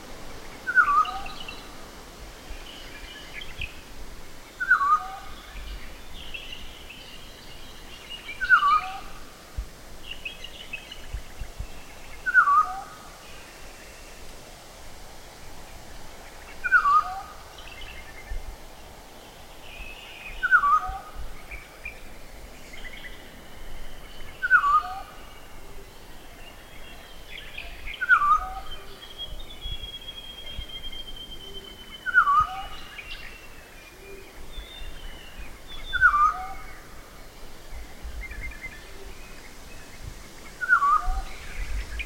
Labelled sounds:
Timor Oriole (Oriolus melanotis)
- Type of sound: song